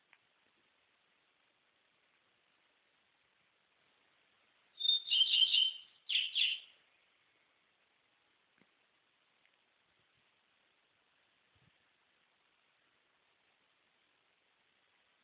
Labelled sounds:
Common Redstart (Phoenicurus phoenicurus)
- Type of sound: song